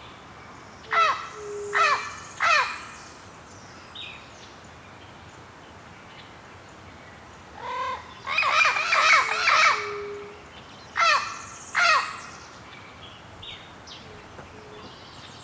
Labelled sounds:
Turquoise-fronted Amazon (Amazona aestiva)
- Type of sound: call